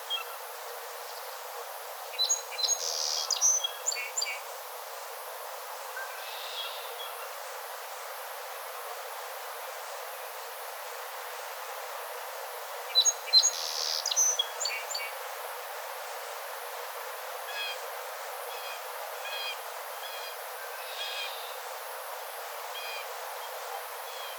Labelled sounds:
Song Sparrow (Melospiza melodia)
- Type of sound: song